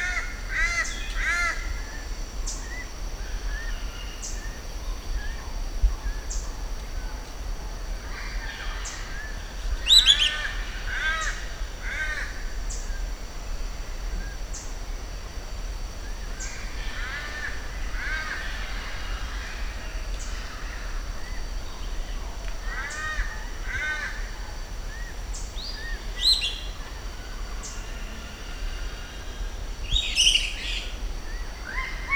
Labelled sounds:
Giant Kingbird (Tyrannus cubensis)